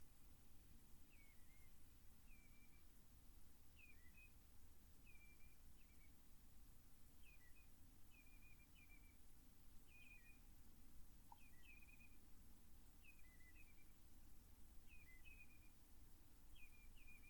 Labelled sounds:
Common Redshank (Tringa totanus)
- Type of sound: nocturnal flight call
- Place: Great Britain (near Dinnington), South Yorkshire, England, United Kingdom
- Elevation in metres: 110
- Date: 2020-09-01 02:47